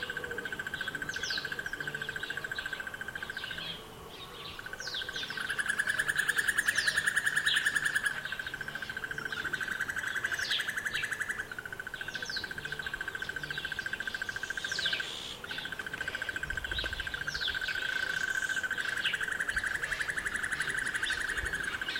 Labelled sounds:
Crested Barbet (Trachyphonus vaillantii)
- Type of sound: call